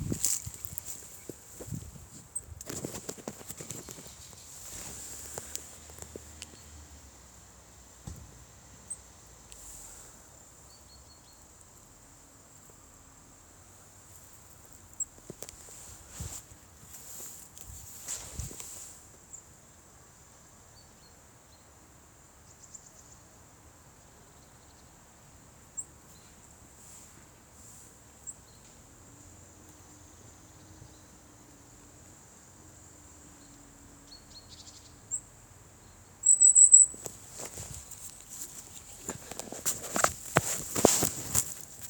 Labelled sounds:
Goldcrest (Regulus regulus)
- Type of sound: call